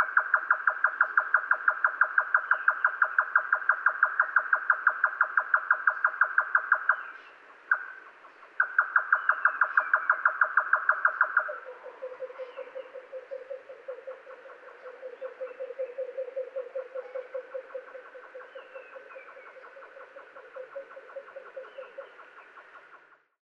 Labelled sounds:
Grey Nightjar (Caprimulgus jotaka)